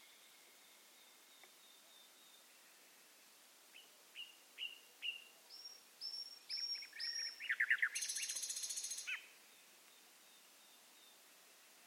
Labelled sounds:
Common Nightingale (Luscinia megarhynchos)
- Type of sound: song